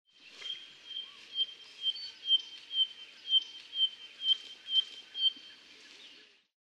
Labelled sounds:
Western Black-headed Batis (Batis erlangeri)
- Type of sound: song
- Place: Bishangari area, Lake Langano, Ethiopia
- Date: 2015-12-08 10:30